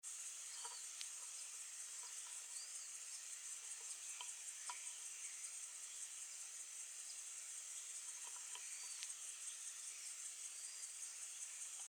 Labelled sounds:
Rufous-thighed Kite (Harpagus diodon)
- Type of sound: call
- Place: Eldorado(2), Misiones, Argentina
- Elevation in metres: 200
- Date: 2008-01-06 10:00
- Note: And adult, soaring very high